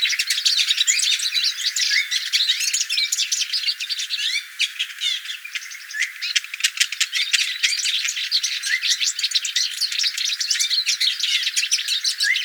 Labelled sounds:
Black-chinned Siskin (Spinus barbatus)
- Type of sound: song